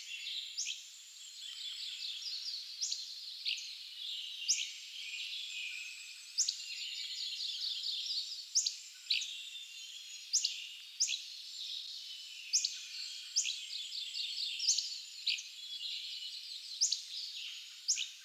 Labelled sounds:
Hammond's Flycatcher (Empidonax hammondii)
- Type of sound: dawn song